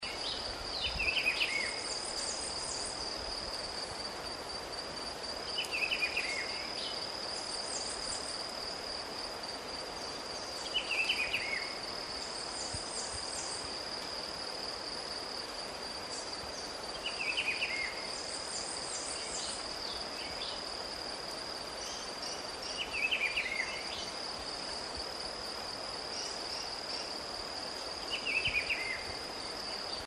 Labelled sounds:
Rufous-browed Peppershrike (Cyclarhis gujanensis)
- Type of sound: song
- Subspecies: contrerasi
- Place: Ecuador Sector El Zarza, Cordillera del Cóndor (Zamora Chinchipe), Ecuador
- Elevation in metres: 1500
- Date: 2012-11-02 11:15